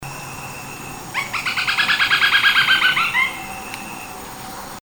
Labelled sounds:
Amazonian Barred Woodcreeper (Dendrocolaptes certhia)
- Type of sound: canto
- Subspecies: retentus
- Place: Trilha do Rio Parauapebas - Carajás, Parauapebas-PA, Pará, Brazil
- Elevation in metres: 165
- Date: 2017-04-02 16:20
- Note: remarks:2 indivíduos visualizados; habitat:Amazônia - Centro Xingu; recorder:Sony PCM-M10; microphone:Sennheiser ME-066; volume setting:6.; weather:Nublado